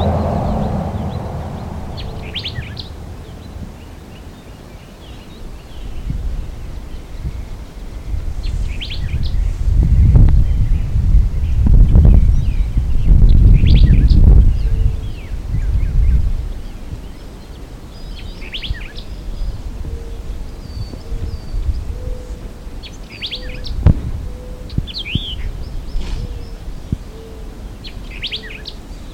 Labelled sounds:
White-eyed Vireo (Vireo griseus)
- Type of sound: song